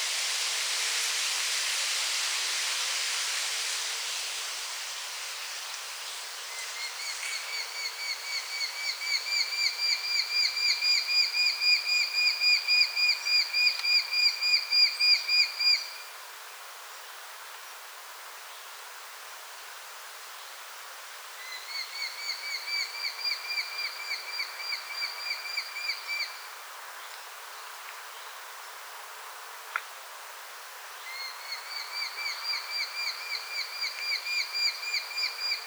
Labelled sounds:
Eurasian Hobby (Falco subbuteo)
- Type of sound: call